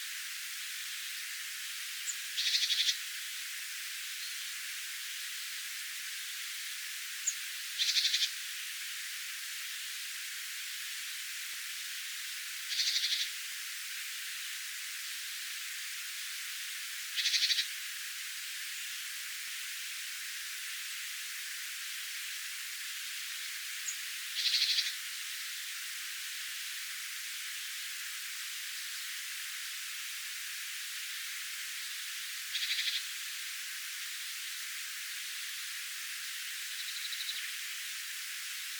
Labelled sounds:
Great Tit (Parus major)
- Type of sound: alarm call